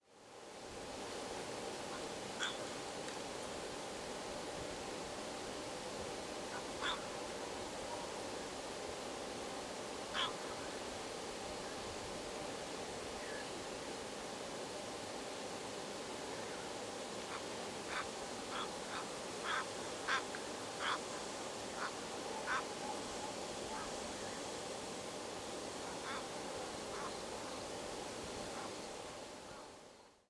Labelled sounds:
Little Egret (Egretta garzetta)
- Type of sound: nocturnal flight call, nocturnal flight call
- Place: Tarnos, Landes, Nouvelle-Aquitaine, France
- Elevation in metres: 40
- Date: 2020-05-22 02:37